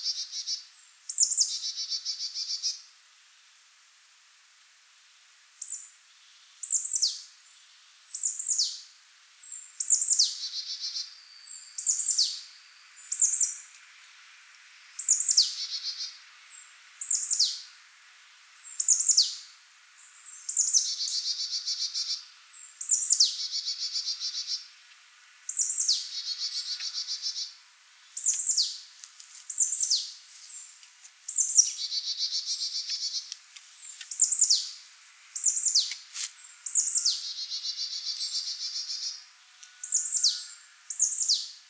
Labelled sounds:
Marsh Tit (Poecile palustris)